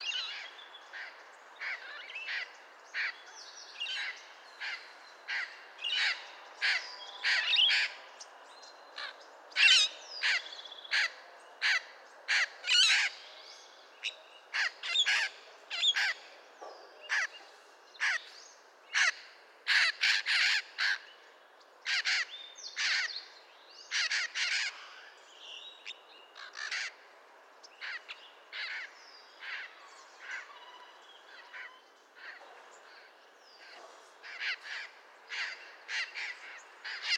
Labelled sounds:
Lilac-crowned Amazon (Amazona finschi)
- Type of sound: flight call
- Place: Coyoacán (near Ciudad de México), Ciudad de México, Mexico
- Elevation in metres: 2200
- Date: 2021-10-29 08:00